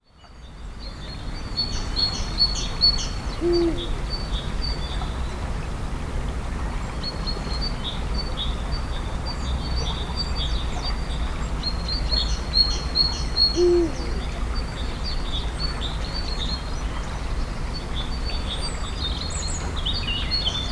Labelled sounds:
Eurasian Eagle-Owl (Bubo bubo)
- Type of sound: song
- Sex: female, male
- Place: Ludwigsburg (near Vaihingen an der Enz), Stuttgart, Baden-Württemberg, Germany
- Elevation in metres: 200
- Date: 2019-02-16 17:35
- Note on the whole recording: Prior to recording: Male perched on tree, enjoying the evening sun, singing. Recording: Male and female singing, partly in flight. Early dusk. Volume increased 10 dB. Not exact location due to conservation. A pair of Eurasian Eagle-Owls (Bubo bubo) at river Enz